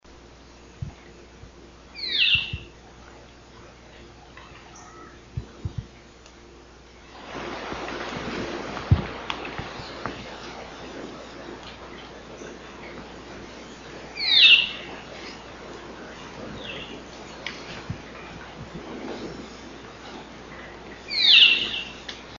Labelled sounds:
Band-tailed Manakin (Pipra fasciicauda)
- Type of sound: song
- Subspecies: scarlatina
- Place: Serra de Baturité, Ceará, Brazil
- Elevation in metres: 800
- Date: 2004-10-15 6:30